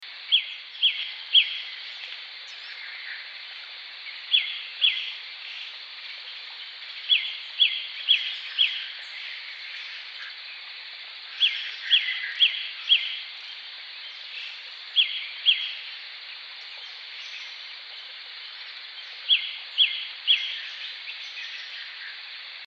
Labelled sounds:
Long-billed Forest Warbler (Artisornis moreaui)
- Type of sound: call
- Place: Amani Mountain Reserve, Tanga, Tanzania
- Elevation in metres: 1100
- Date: 2017-10-16 09:34